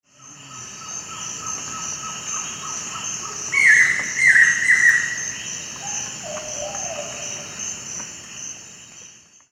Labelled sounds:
Buff-throated Woodcreeper (Xiphorhynchus guttatus)
- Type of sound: call
- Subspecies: guttatoides
- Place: Orellana: Laguna Añangu ('Napo Wildlife Center'), s-bank Río Napo, Ecuador
- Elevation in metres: 230
- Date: 1995-12-14 07:44